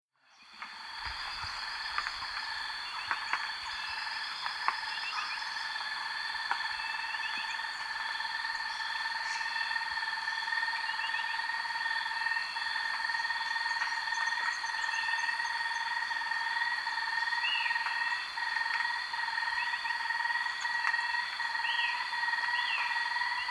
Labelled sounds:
Tatama Tapaculo (Scytalopus alvarezlopezi)
- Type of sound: song
- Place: PN Tatamá, Montezuma trail near Pueblo Rico, Risaralda, Colombia
- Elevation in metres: 1600
- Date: 2010-01-01 10:10